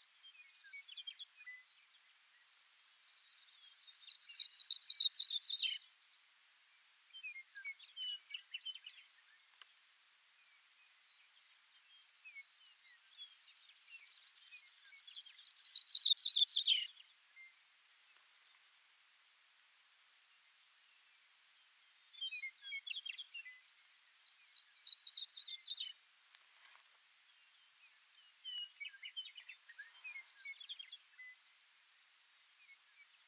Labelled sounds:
Sprague's Pipit (Anthus spragueii)
- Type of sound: flight song